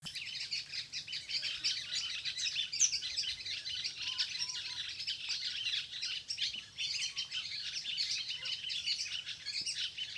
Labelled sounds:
Bar-breasted Honeyeater (Ramsayornis fasciatus)
- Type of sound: song
- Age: adult
- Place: Muirhead, City of Darwin, Northern Territory, Australia
- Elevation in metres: 20
- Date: 2023-11-12 07:45
- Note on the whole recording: vocalisations from a small flock interacting in the top of a tree